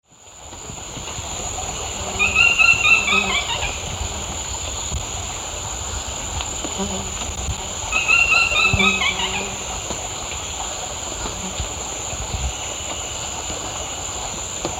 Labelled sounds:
Buff-throated Foliage-gleaner (Automolus ochrolaemus)
- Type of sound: song
- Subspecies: pallidigularis
- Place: Esmeraldas: Humedal de Yalare, Ecuador
- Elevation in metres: 35
- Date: 1999-11-06